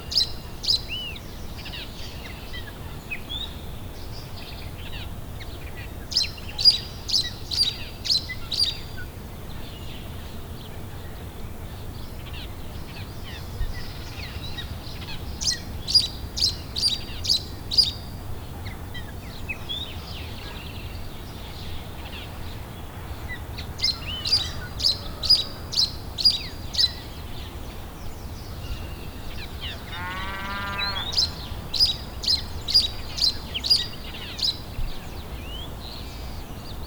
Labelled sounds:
Patagonian Sierra Finch (Phrygilus patagonicus)
- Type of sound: song